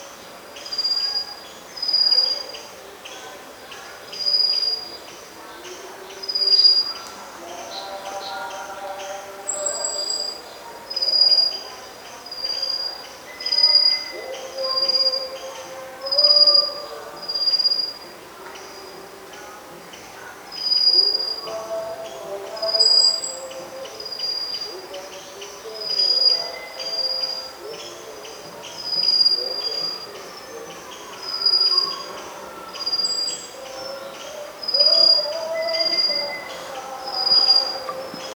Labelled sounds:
Rufous-faced Warbler (Abroscopus albogularis)
- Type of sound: song